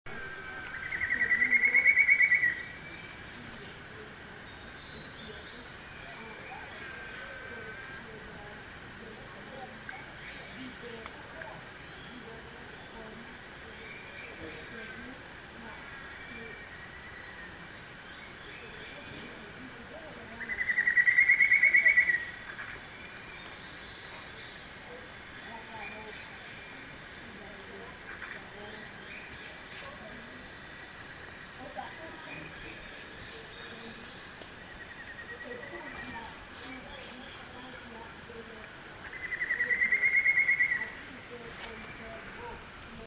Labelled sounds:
Rusty-breasted Antpitta (Grallaricula ferrugineipectus)
- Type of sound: song
- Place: El Dorado Lodge, Santa Marta, Magdalena, Colombia
- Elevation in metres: 1900
- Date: 2013-06-13 10:30